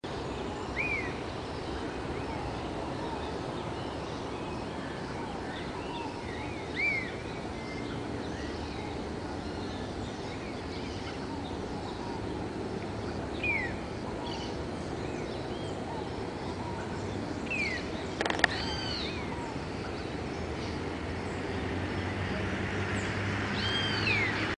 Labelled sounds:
Large Elaenia (Elaenia spectabilis)
- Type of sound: call
- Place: Campo Grande, MS, Brazil
- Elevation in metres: 530
- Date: 2007-10-31 6:31